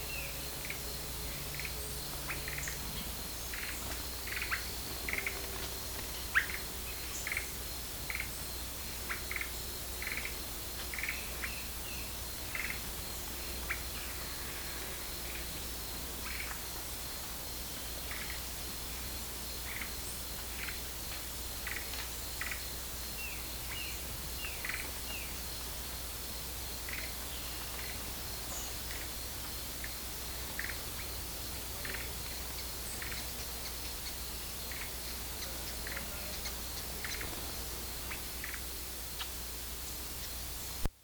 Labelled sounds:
Grey-breasted Wood Wren (Henicorhina leucophrys)
- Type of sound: call